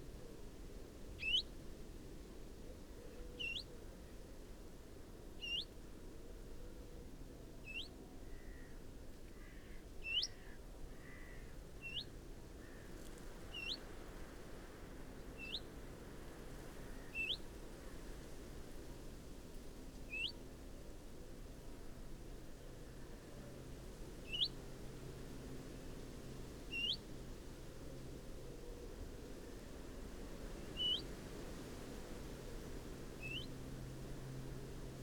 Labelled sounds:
Willow Warbler (Phylloscopus trochilus)
- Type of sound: call